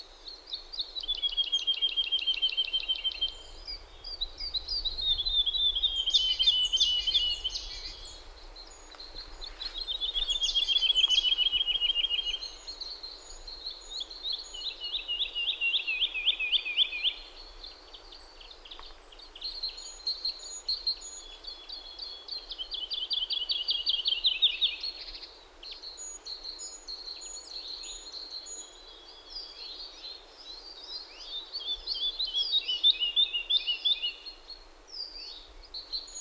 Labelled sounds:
Woodlark (Lullula arborea)
- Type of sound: song